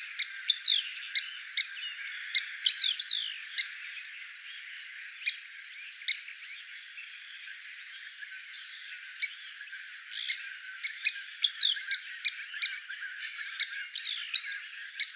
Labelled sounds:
Couch's Kingbird (Tyrannus couchii)
- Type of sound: song